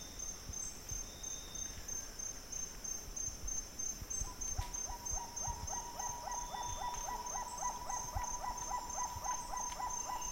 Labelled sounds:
Black-tailed Trogon (Trogon melanurus)
- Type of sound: song